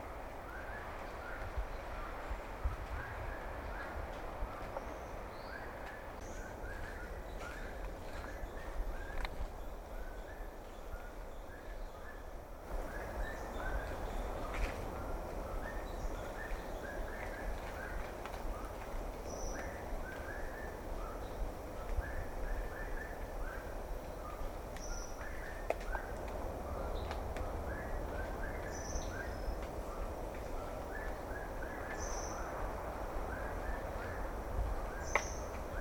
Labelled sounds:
Slaty-breasted Wood Rail (Aramides saracura)
- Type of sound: song